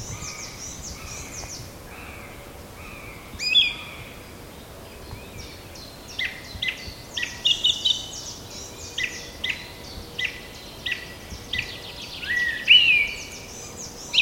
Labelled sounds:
Song Thrush (Turdus philomelos)
- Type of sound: song